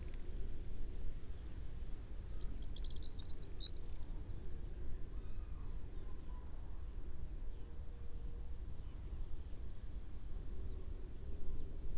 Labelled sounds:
Corn Bunting (Emberiza calandra)
- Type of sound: song